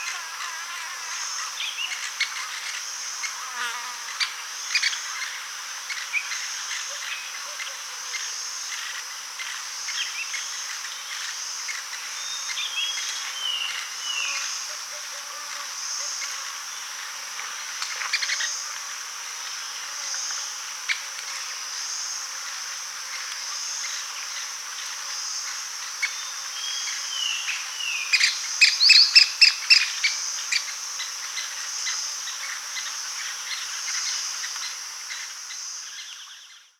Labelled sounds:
Grey-capped Pygmy Woodpecker (Yungipicus canicapillus)
- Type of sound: call